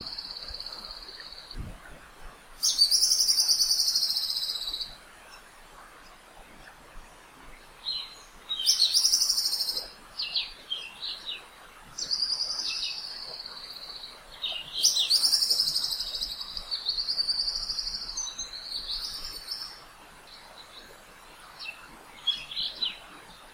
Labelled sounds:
Violet Cuckoo (Chrysococcyx xanthorhynchus)
- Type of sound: song
- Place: Ban Krang, Kaengkrachan NP, Thailand
- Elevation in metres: 320
- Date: 2017-11-15 08:30